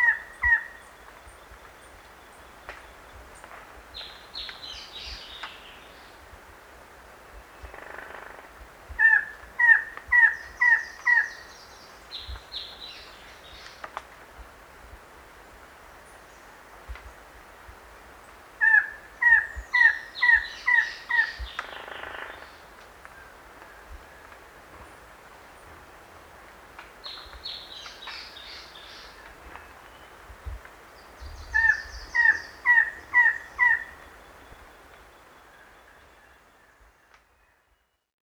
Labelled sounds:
Uniform Antshrike (Thamnophilus unicolor)
- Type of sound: song